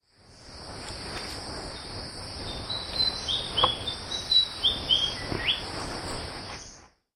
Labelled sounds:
Rufous-tailed Fantail (Rhipidura phoenicura)
- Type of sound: song
- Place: Gede Pangrango National Park, West Java Province, Java, Indonesia
- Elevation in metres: 1700
- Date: 2009-05-20 10:00